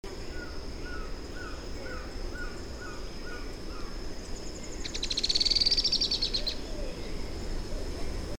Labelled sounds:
Greenish Tyrannulet (Phyllomyias virescens)
- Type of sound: song
- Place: PP Urugua-i, Misiones, Argentina
- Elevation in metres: 260
- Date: 2002-11-20 07:59